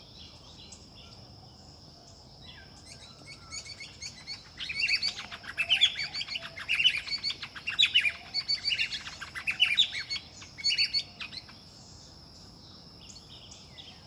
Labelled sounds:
White-gaped Honeyeater (Stomiopera unicolor)
- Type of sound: song
- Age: adult
- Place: Nightcliff, Darwin Municipality, Northern Territory, Australia
- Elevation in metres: 10
- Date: 2021-11-29 06:10